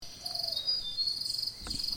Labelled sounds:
Yellow-bellied Warbler (Abroscopus superciliaris)
- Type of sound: song
- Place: Protection forest, first point count on forest edge, Laos university demostration forest, Vientiane Prefecture, Laos
- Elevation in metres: 240
- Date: 2018-11-18 06:30
- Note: Male heard on forest edge in bamboo at understory. Recording distance was 10 meters